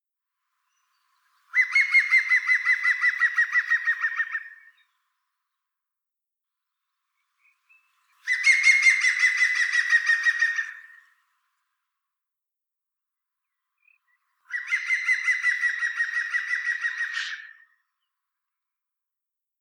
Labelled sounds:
European Green Woodpecker (Picus viridis)
- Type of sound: song
- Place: Recklinghausen, Ruhrgebiet, Nordrhein-Westfalen, Germany
- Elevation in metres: 60
- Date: 2017-03-26 15:29